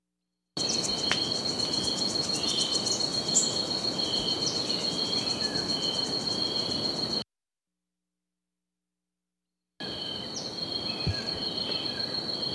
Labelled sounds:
Bronzy Inca (Coeligena coeligena)
- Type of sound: call
- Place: PNN Picachos, San vicente del Caguán, Caquetá, Colombia
- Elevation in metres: 1300
- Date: 1997-11-01